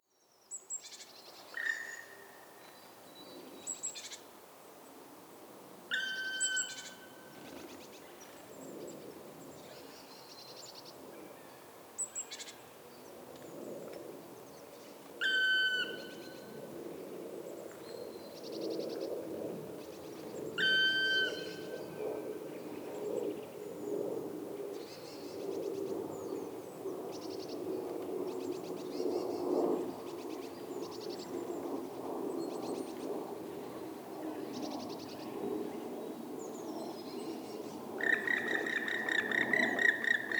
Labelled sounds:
Black Woodpecker (Dryocopus martius)
- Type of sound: call, flight call
- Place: Naturpark Stromberg-Heuchelberg, Baden-Württemberg, Germany
- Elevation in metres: 420
- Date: 2016-02-25
- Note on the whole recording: Can't remember the exact location